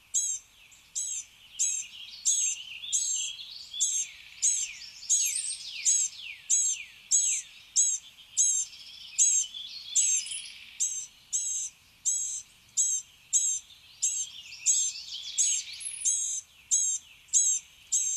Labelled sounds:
Blue-grey Gnatcatcher (Polioptila caerulea)
- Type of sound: song